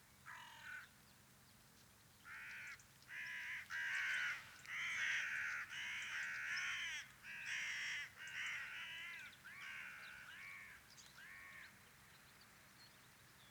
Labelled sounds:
Hooded Crow (Corvus cornix)
- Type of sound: flight call